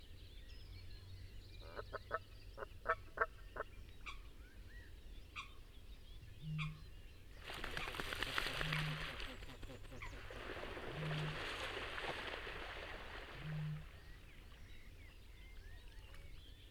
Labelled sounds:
Canada Goose (Branta canadensis)
- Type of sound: call, wing beats
- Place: Mendip District, (near Westhay), Somerset, England, United Kingdom
- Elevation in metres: 0
- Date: 2010-04-29 05:06
- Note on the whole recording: Canada goose calls ... not filtered ... parabolic ... background noise